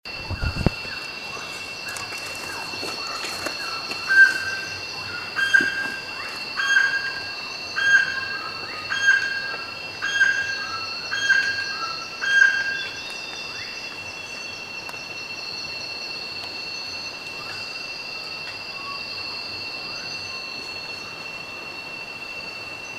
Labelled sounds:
Shovel-billed Kookaburra (Clytoceyx rex)
- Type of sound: song
- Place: Ok Menga near Tabubil, Western Province, Papua New Guinea
- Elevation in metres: 800
- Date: 2009-08-13 06:15